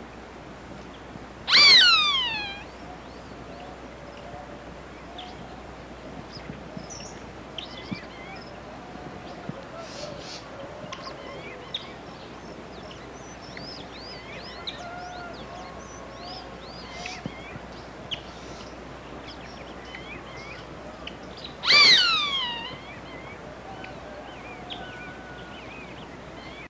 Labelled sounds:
Roadside Hawk (Rupornis magnirostris)
- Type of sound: call